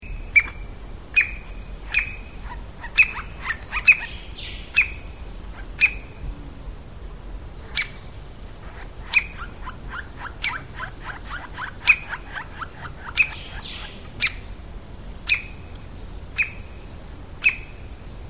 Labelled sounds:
Green-barred Woodpecker (Colaptes melanochloros)
- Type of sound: call
- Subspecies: melanolaimus
- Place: Along road down to the Río Khatu; near Inquisivi, La Paz, Bolivia
- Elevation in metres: 2050
- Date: 1994-02-02 10:15
- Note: A party of three